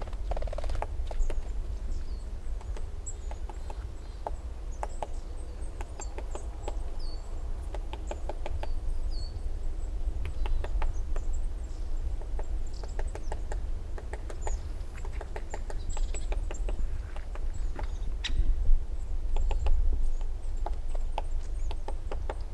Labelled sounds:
Great Spotted Woodpecker (Dendrocopos major)